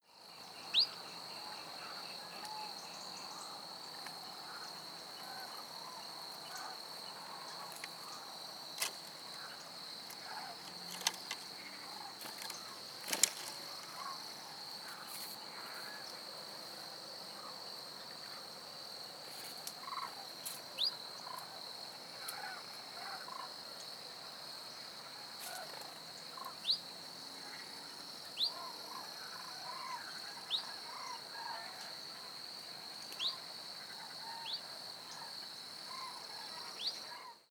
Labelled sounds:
Common Chiffchaff (Phylloscopus collybita)
- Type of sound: call
- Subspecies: abietinus
- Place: Yumurtalık Lagünleri Milli Parkı (Halep çamı ormanı), Adana, Turkey
- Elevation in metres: 0
- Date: 2020-12-13 17:00